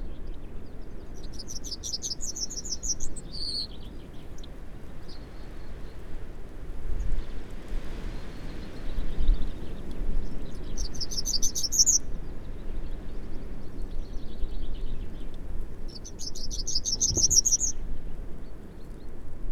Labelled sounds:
Yellowhammer (Emberiza citrinella)
- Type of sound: song